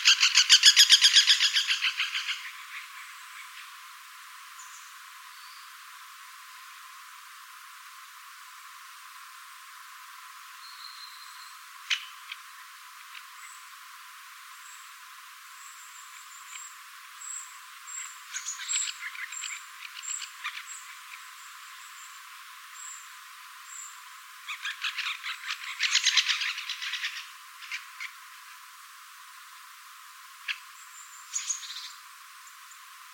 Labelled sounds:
Great Spotted Woodpecker (Dendrocopos major)